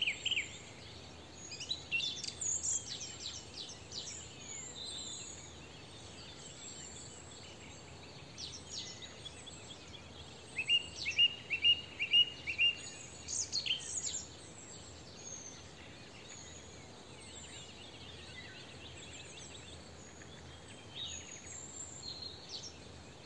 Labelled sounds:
Song Thrush (Turdus philomelos)
- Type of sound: song